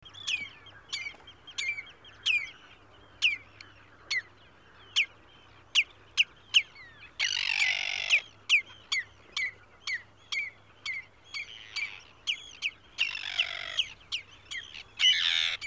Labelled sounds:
Common Redshank (Tringa totanus)
- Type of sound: alarm call
- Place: Suðureyri, Westfjords, Iceland
- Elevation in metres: 500
- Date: 1996-06-11